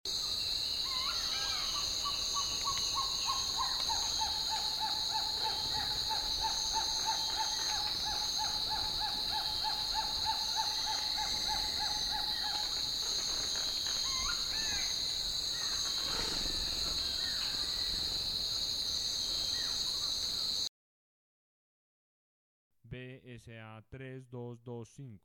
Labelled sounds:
Black-tailed Trogon (Trogon melanurus)